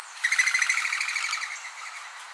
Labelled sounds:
Mourning Dove (Zenaida macroura)
- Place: Hendrix Habitat - Fairview, Williamson County, Tennessee, United States
- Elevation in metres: 260
- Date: 2020-09-22 07:30